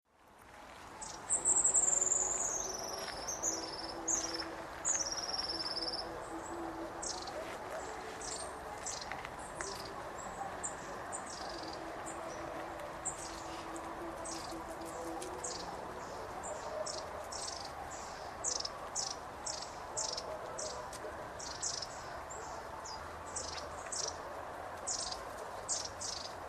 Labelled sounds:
Long-tailed Tit (Aegithalos caudatus)
- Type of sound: call, flight call
- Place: Briteiros (Santo Estêvão), Guimarães, Braga, Portugal
- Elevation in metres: 130
- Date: 2019-12-25 16:35